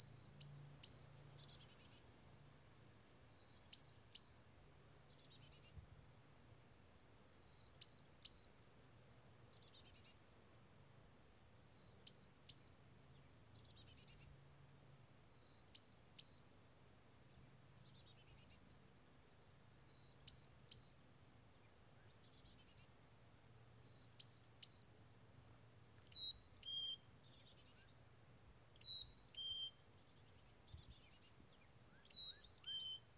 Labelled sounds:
Carolina Chickadee (Poecile carolinensis)
- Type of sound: call, song
- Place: Anderson, Grimes County, Texas, United States
- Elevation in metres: 100
- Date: 1990-04-16 09:30
- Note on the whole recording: Equipment was Panasonic SV255 DAT recorder and a Sennheiser ME88 microphone. The original recording is now archived at the Dudley T. Dougherty Natural Sounds Collection at Normanna, Texas